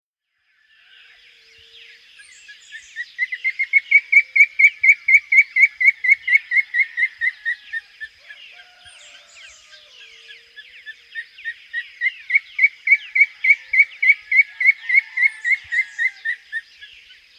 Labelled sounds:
Cocoa Woodcreeper (Xiphorhynchus susurrans)
- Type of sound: song
- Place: Mana Dulce, Cundinamarca, Colombia
- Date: 2010-01-05 06:00